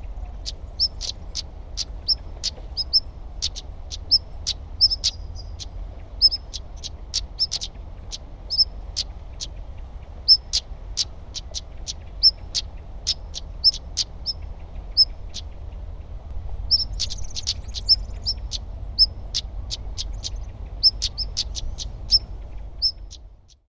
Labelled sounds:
European Stonechat (Saxicola rubicola)
- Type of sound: call